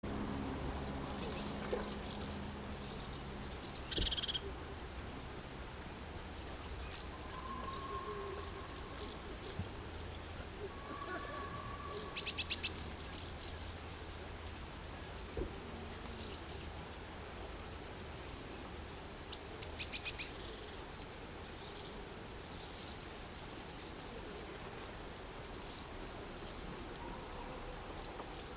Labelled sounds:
Eurasian Blue Tit (Cyanistes caeruleus)
- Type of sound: call
- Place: Alushta, Russian Federation
- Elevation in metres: 160
- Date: 2016-08-05 12:00